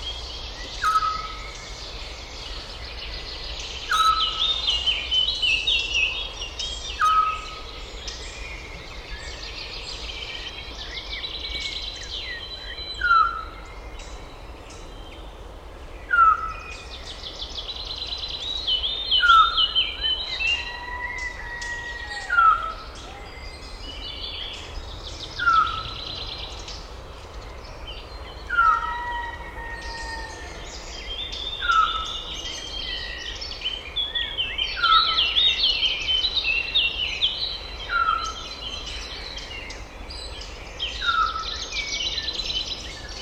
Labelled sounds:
Eurasian Scops Owl (Otus scops)
- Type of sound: song